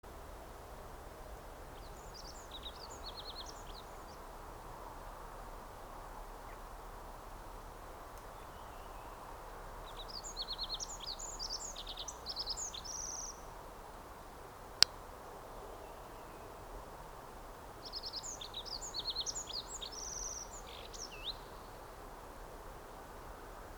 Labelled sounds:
Olive-backed Pipit (Anthus hodgsoni)
- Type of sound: song
- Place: Noyabrsk, Gorod Noyabr'sk, Yamalo-Nenetskiy, Russian Federation
- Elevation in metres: 100
- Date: 2018-06-07 03:30